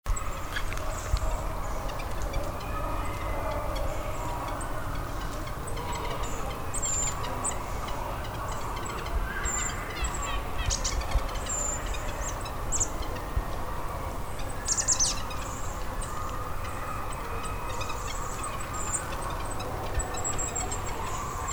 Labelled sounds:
Red-breasted Nuthatch (Sitta canadensis)
- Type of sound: various calls from about 10 individuals Recorded on a Marantz PMD661 recorder using a Sennheiser ME66 microphone. playback-used:no